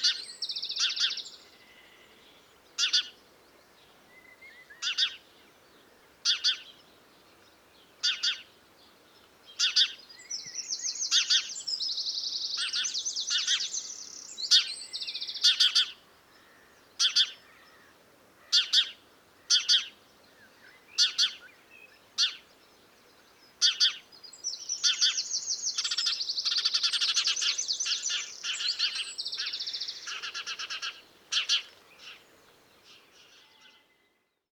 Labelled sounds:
House Sparrow (Passer domesticus)
- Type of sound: alarm call